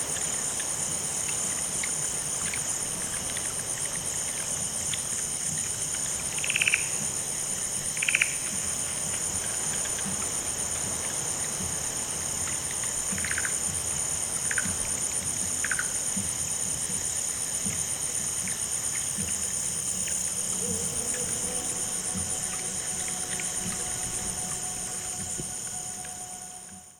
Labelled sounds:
Common Skittering Frog (Euphlyctis cyanophlyctis)